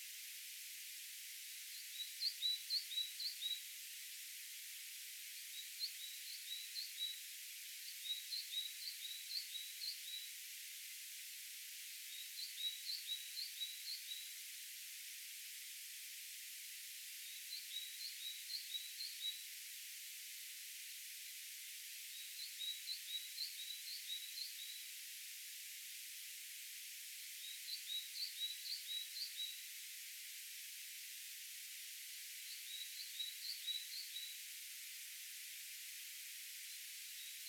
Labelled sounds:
Coal Tit (Periparus ater)
- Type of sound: song